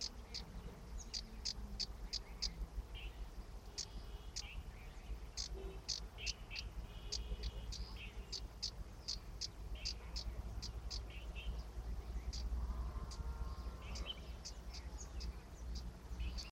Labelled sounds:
Aberrant Bush Warbler (Horornis flavolivaceus)
- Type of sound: call